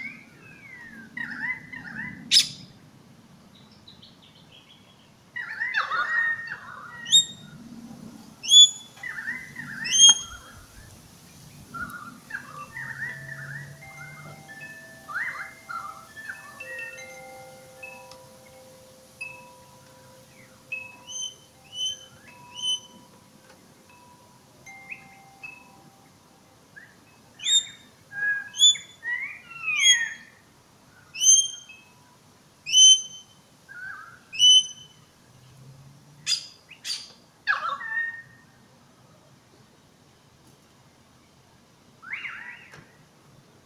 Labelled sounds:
Pied Currawong (Strepera graculina)